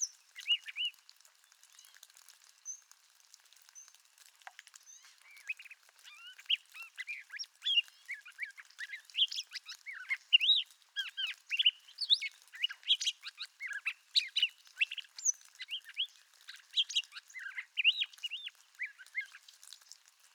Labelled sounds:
Curve-billed Thrasher (Toxostoma curvirostre)
- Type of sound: song